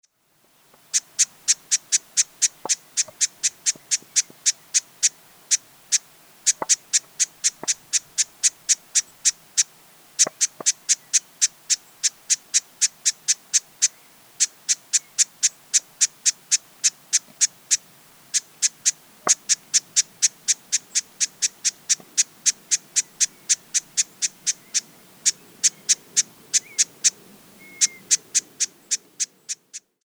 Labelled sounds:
Grass Wren (Cistothorus platensis)
- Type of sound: chamado
- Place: PARNA da Canastra - Parte alta, Sao Roque de Minas-MG, Minas Gerais, Brazil
- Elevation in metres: 1400
- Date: 2017-07-21 07:25
- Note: habitat:Cerrado de altitude; recorder:Sony PCM-M10; microphone:Sennheiser ME-066; volume setting:6.; weather:Ensolarado